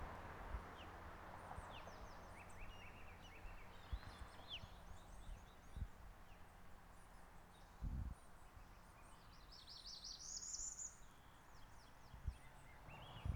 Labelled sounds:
Northern Parula (Setophaga americana)
- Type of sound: song
- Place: California (near Point Reyes Station), Marin County, California, United States
- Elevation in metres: 0
- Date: 2017-06-22 18:46
- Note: The male Northern Parula was seen foraging and singing 8-10 feet off the ground. The bird soon flew to the tops of trees and continued to sing for a short period of time while foraging before moving deeper into the trees. Bird had blue gray head and side of throat with a banded chest of reddish and dark coloration breaking up the yellow throat and chest. Two prominent wing bars were seen